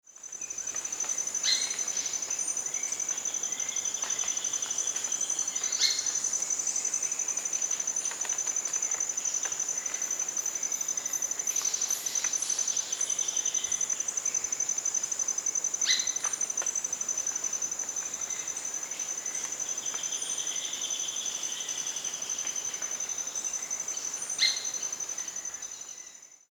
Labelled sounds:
Guianan Red Cotinga (Phoenicircus carnifex)
- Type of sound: song
- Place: Roura, Montagne Maripa, French Guiana
- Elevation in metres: 30
- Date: 2010-07-15